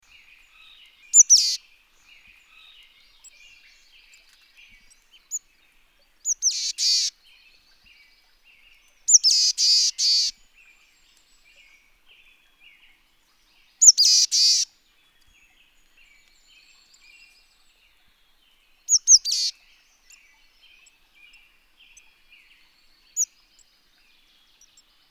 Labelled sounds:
Boreal Chickadee (Poecile hudsonicus)
- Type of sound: call
- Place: Beardsley Brook Road, Aroostook Co., Maine, United States
- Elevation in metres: 230
- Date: 2011-05-29 06:00
- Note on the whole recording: natural vocalization; calls from a single bird at close range in a thick black spruce